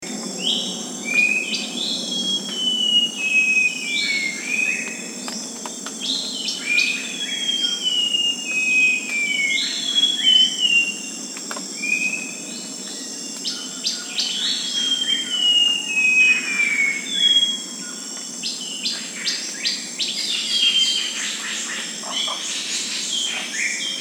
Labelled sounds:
Moustached Babbler (Malacopteron magnirostre)
- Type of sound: call, song
- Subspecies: magnirostre
- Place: Johor, Panti Forest Reserve, Bunker Trail, c.1km, Malaysia
- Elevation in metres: 30
- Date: 2012-12-03 08:40